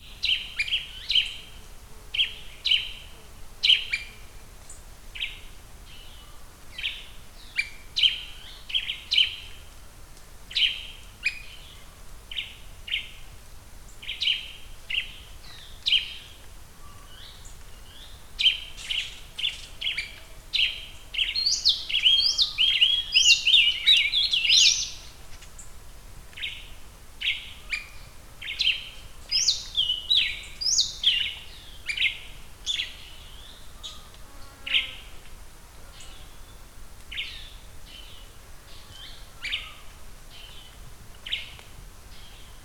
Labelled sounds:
Fawn-breasted Wren (Cantorchilus guarayanus)
- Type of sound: short song
- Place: Transpantaneira, Mato Grosso, Brazil
- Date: 2005-07-28 11:00
- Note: ID certainty 80%. (Archiv. tape 376 side B track 33 seq. A)